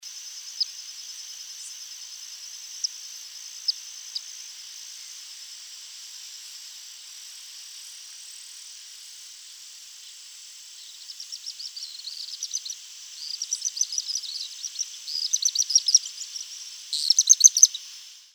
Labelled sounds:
Grey-rumped Swift (Chaetura cinereiventris)
- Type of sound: Call and song in flight
- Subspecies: occidentalis
- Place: Montezuma Peak Road, Pueblo Rico, Risaralda, W Andes - Tatama National Park, Colombia
- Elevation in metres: 1400
- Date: 2012-04-23 16:44
- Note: At Finca Montezuma. Several birds in flight over pasture